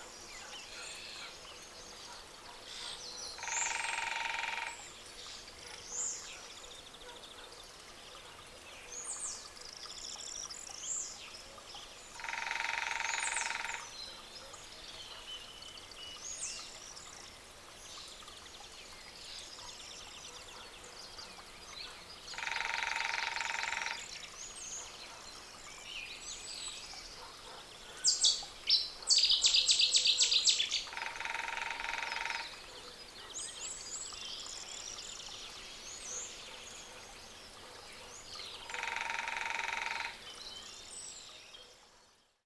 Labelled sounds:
Lesser Spotted Woodpecker (Dryobates minor)
- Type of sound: drumming